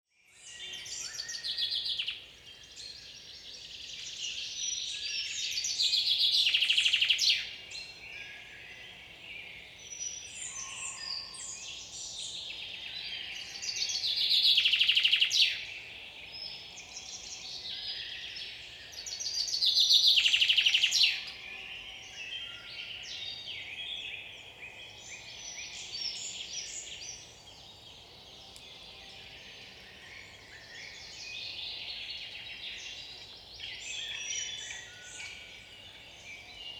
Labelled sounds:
Common Chaffinch (Fringilla coelebs)
- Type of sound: song
- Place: Kvasovo, Berehivs'kyi district, Zakarpattia Oblast, Ukraine
- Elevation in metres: 130
- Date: 2023-04-29 09:05